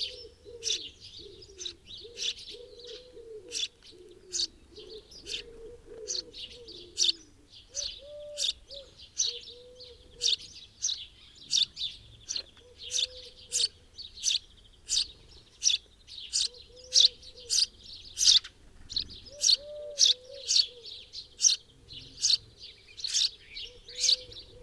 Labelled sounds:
Eurasian Tree Sparrow (Passer montanus)
- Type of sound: call